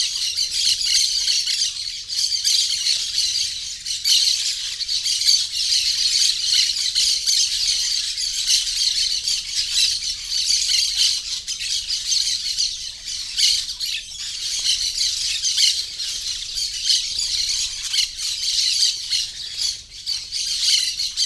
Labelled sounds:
Yellow-chevroned Parakeet (Brotogeris chiriri)
- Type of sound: song